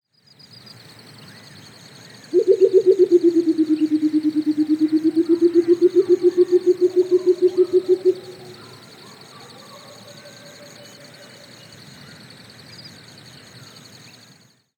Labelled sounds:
Pheasant Coucal (Centropus phasianinus)
- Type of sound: song
- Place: Nuga Nuga National Park, Queensland, Australia
- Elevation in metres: 280
- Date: 2022-01-30 08:30